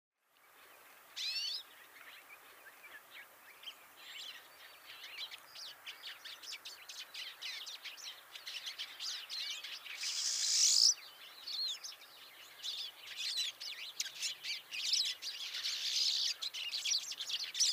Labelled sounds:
Pine Siskin (Spinus pinus)
- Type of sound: call, song
- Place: Portal, Arizona, United States
- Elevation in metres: 1500
- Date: 2013-03-14 16:01
- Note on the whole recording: birds at busy bird feeders